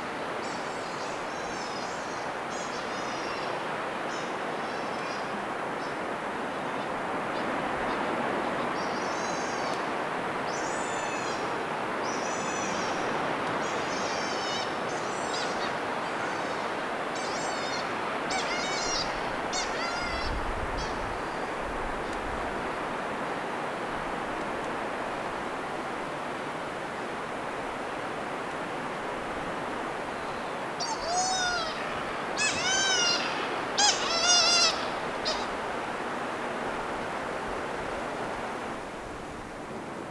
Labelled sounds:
Pink-footed Shearwater (Ardenna creatopus)
- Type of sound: call